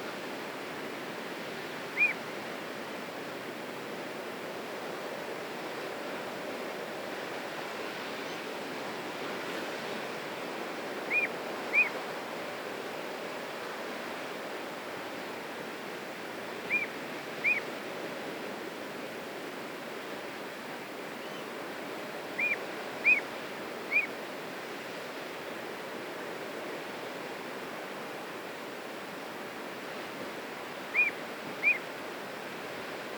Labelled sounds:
Common Ringed Plover (Charadrius hiaticula)
- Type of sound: call